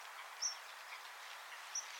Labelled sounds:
Water Pipit (Anthus spinoletta)
- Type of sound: flight call
- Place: Connerré, Sarthe, Pays de la Loire, France
- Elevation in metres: 60
- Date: 2021-01-27 14:30